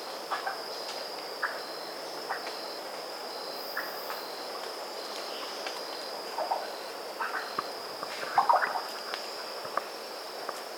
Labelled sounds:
Chestnut-headed Oropendola (Psarocolius wagleri)
- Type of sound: call